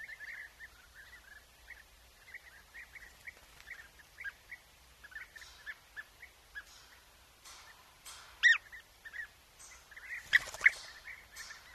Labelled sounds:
European Bee-eater (Merops apiaster)